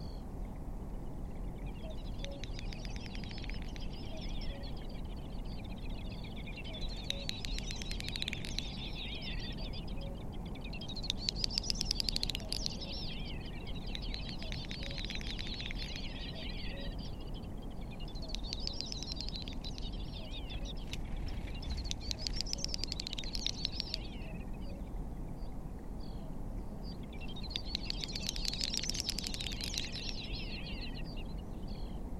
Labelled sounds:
Great Snipe (Gallinago media)